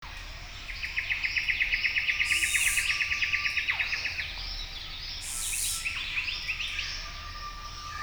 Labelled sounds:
Lewin's Honeyeater (Meliphaga lewinii)
- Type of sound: song
- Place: Yungaburra, Queensland, Australia
- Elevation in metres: 700
- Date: 2011-11-03 05:30